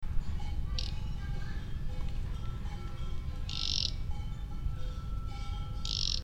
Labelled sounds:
Taiga Flycatcher (Ficedula albicilla)
- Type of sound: call
- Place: Yok Don National Park, Đắk Lắk, Vietnam
- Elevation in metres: 190
- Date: 2017-02-11 08:13